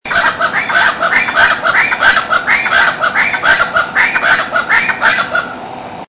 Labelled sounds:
East Brazilian Chachalaca (Ortalis araucuan)
- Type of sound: song
- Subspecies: araucuan
- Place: Mata do INCRA, Bonito, Pernambuco, Brazil
- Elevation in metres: 600
- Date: 2004-04-03 06:00
- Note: edge of secondary forest